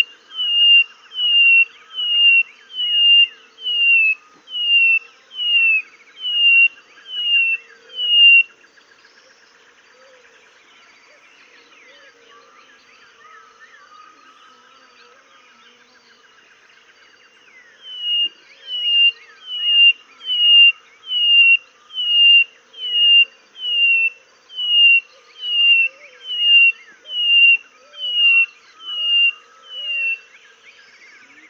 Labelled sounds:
White-bellied Seedeater (Sporophila leucoptera)
- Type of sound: song